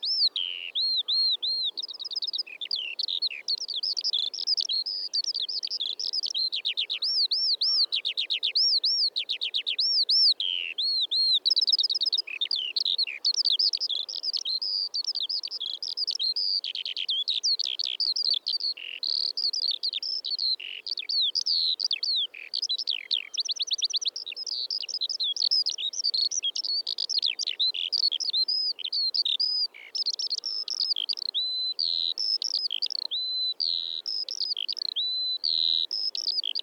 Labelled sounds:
Eurasian Skylark (Alauda arvensis)
- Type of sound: song